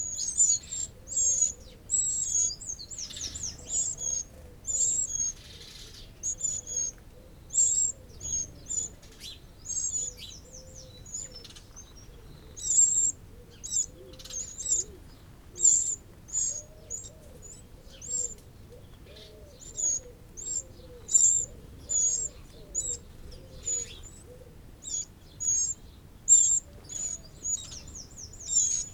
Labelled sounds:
Eurasian Wren (Troglodytes troglodytes)
- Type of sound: call
- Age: juvenile
- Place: Ryedale District (near Helperthorpe), North Yorkshire, England, United Kingdom
- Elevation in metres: 80
- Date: 2014-07-19 05:44
- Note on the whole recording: Wren fledgling calls soundscape ... not filtered ... LS 11 integral mics ... recorded close to nest